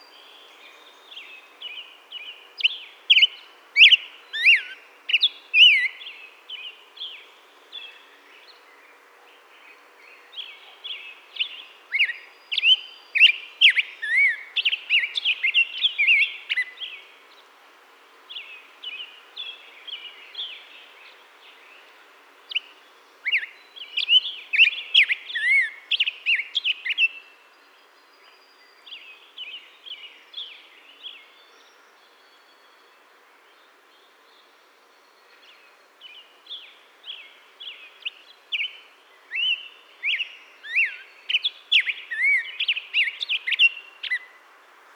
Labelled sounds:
Black-headed Grosbeak (Pheucticus melanocephalus)
- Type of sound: song
- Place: Olympia, Thurston County, Washington, United States
- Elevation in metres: 40
- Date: 2014-05-13 20:00